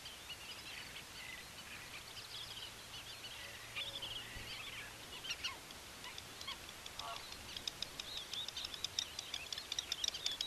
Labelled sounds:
Collared Pratincole (Glareola pratincola)